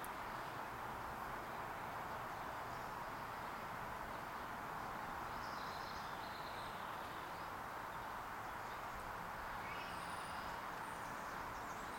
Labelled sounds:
American Redstart (Setophaga ruticilla)
- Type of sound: song